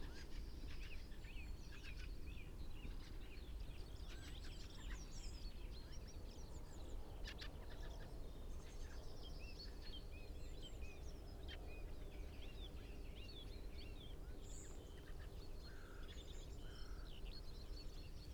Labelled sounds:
Fieldfare (Turdus pilaris)
- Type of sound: call, flight call
- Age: adult
- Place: Ryedale District, (near Weaverthorpe), North Yorkshire, England, United Kingdom
- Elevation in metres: 110
- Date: 2021-02-22 07:36